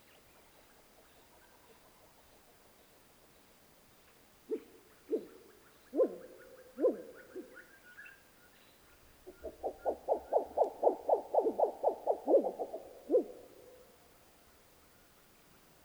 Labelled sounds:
Ferruginous Pygmy Owl (Glaucidium brasilianum)
- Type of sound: call